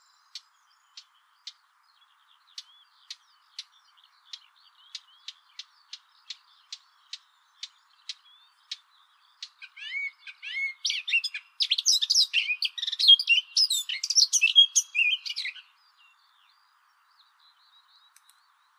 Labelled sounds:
Eurasian Blackcap (Sylvia atricapilla)